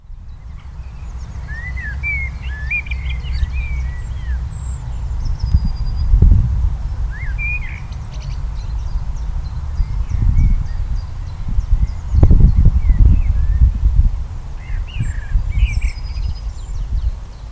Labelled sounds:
Common Blackbird (Turdus merula)
- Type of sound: song
- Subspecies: merula
- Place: Castlemorton Common, Worcestershire, England, United Kingdom
- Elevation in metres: 50
- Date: 2013-05-01 16:30